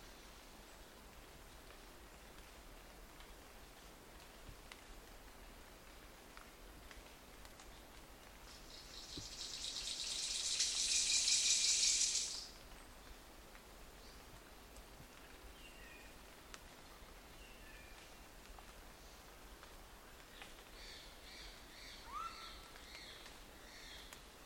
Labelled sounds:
King of Saxony Bird-of-paradise (Pteridophora alberti)
- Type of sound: song